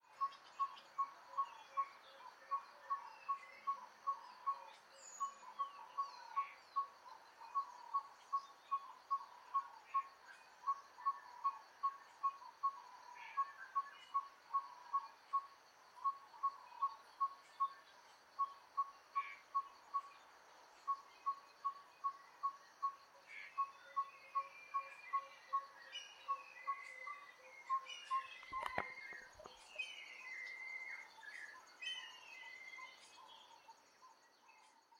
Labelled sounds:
Yellow-rumped Tinkerbird (Pogoniulus bilineatus)
- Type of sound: song
- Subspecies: leucolaimus
- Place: TASOK grounds, Kinshasa, Congo (Democratic Republic)
- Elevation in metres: 340
- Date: 2016-02-06 08:00
- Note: Possibly the same bird as XC302481